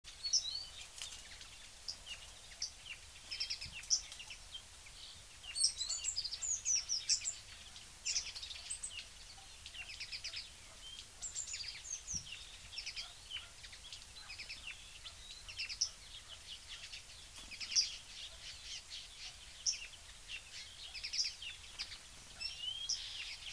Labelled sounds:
Corn Bunting (Emberiza calandra)
- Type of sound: call
- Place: arroyo algarbe, hinojos, huelva, andalucía, Spain
- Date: 2016-01-14